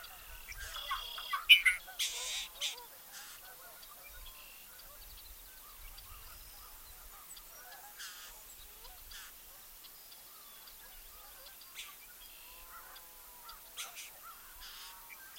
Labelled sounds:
Bobolink (Dolichonyx oryzivorus)
- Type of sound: song